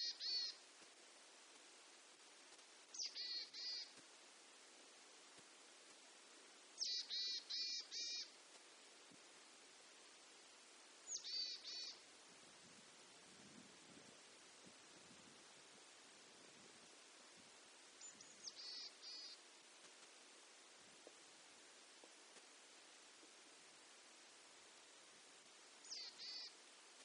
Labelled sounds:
Boreal Chickadee (Poecile hudsonicus)
- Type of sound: call